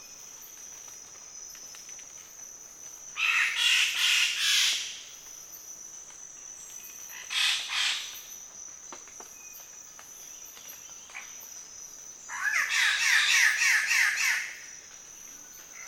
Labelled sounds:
Standardwing (Semioptera wallacii)
- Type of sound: song